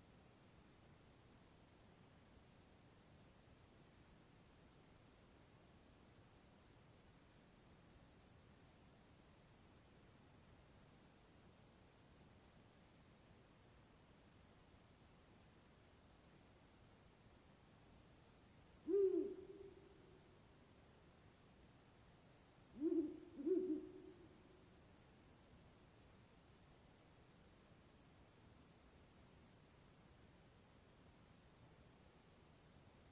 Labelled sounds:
Ural Owl (Strix uralensis)
- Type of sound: song